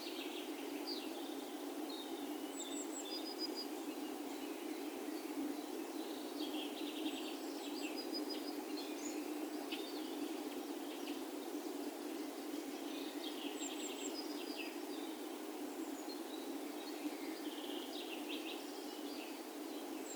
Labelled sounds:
European Robin (Erithacus rubecula)
- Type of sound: song